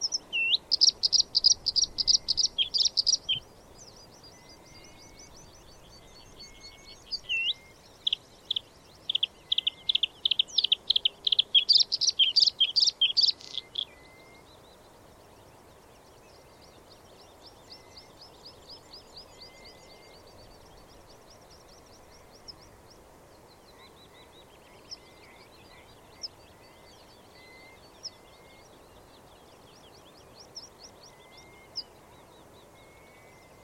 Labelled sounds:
Bluethroat (Luscinia svecica)
- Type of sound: song